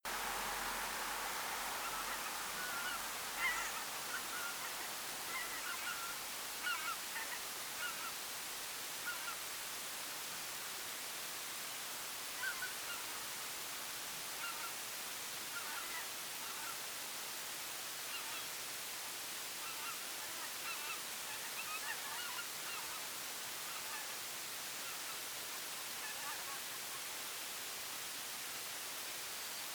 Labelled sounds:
Greater White-fronted Goose (Anser albifrons)
- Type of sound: flight call
- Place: Bielefeld, Sieben Hügel (near Bielefeld), Detmold, Nordrhein-Westfalen, Germany
- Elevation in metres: 140
- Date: 2021-03-23 02:19
- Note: Audiomoth v1.1.0 Amplification +10db